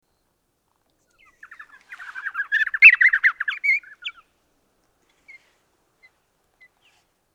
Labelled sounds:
Singing Honeyeater (Gavicalis virescens)
- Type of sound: song
- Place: Eulo Bore, Queensland, Australia
- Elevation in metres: 190
- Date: 2016-01-06 19:50
- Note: one song from a bird (part of a pair) moving at mid-height at the edge of tall mulga